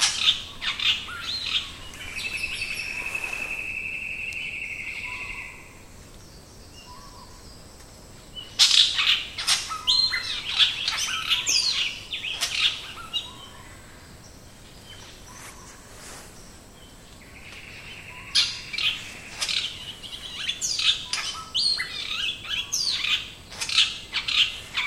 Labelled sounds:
Tooth-billed Bowerbird (Scenopoeetes dentirostris)
- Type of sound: song